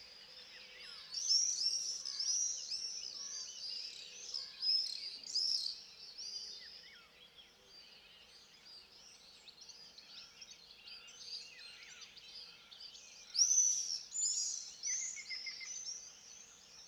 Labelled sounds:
Common Swift (Apus apus)
- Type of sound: flight call